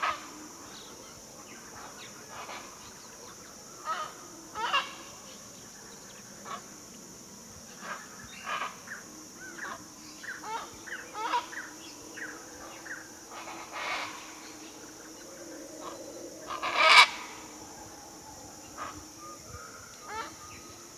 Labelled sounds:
Chaco Chachalaca (Ortalis canicollis)
- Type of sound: call